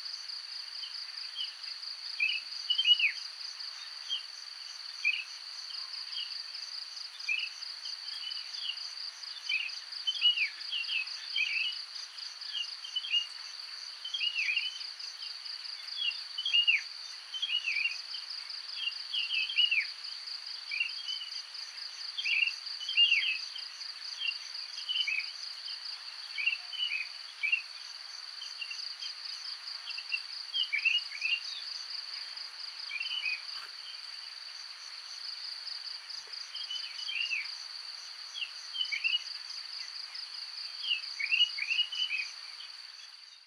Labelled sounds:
Sooty-headed Bulbul (Pycnonotus aurigaster)
- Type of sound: song